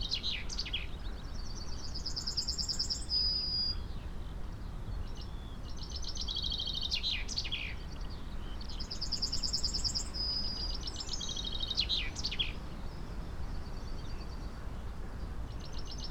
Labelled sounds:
Common Chaffinch (Fringilla coelebs)
- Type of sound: song